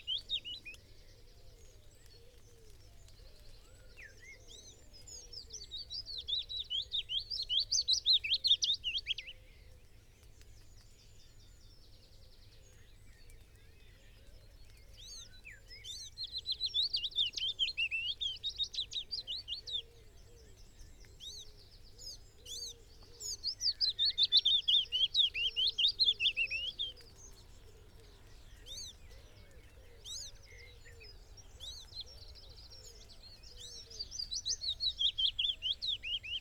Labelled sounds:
Willow Warbler (Phylloscopus trochilus)